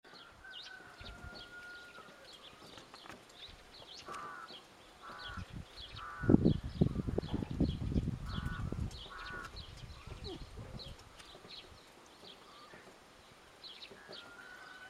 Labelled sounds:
House Sparrow (Passer domesticus)
- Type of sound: call, song
- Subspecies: domesticus
- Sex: female, male
- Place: Toky, Pidvolochys'kyi district, Ternopil's'ka oblast, Ukraine
- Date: 2018-03-22 12:02